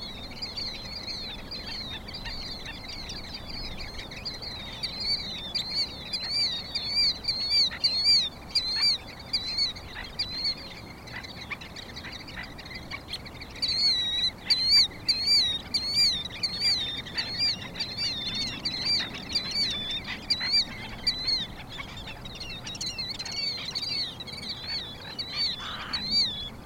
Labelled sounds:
Killdeer (Charadrius vociferus)
- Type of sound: call